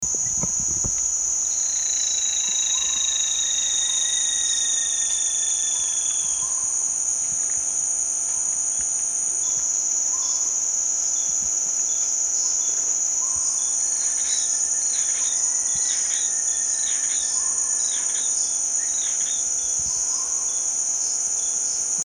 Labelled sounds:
Semicollared Puffbird (Malacoptila semicincta)
- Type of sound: call, song
- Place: Rio Chandless - Parque Estadual Chandless, Manoel Urbano - Acre, Brazil
- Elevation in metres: 180
- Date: 2019-05-07 07:00